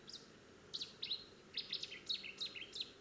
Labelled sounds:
Cetti's Warbler (Cettia cetti)
- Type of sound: song
- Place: Vion, Sarthe, Pays de la Loire, France
- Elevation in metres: 40
- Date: 2020-11-08 17:00